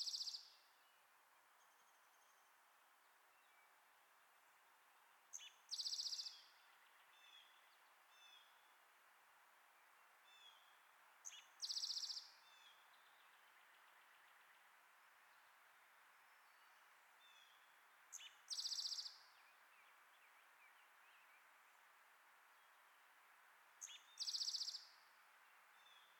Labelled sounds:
Eastern Towhee (Pipilo erythrophthalmus)
- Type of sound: song